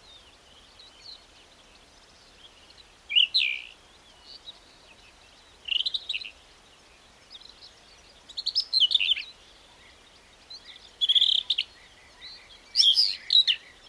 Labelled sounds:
Rufous-tailed Scrub Robin (Cercotrichas galactotes)
- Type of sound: song